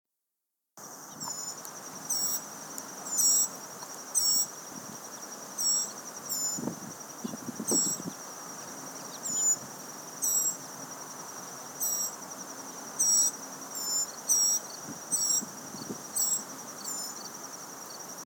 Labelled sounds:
Northern Mockingbird (Mimus polyglottos)
- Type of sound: begging call
- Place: Brookhaven (near Stony Brook), Suffolk County, New York, United States
- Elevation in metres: 0
- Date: 2017-09-08 09:30
- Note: Shrubby beach strip. Adult Northern Mockingbird seen